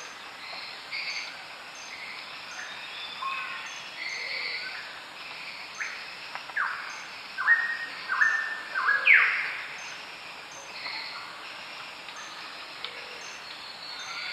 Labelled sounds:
Oriole Whistler (Pachycephala orioloides)
- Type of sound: song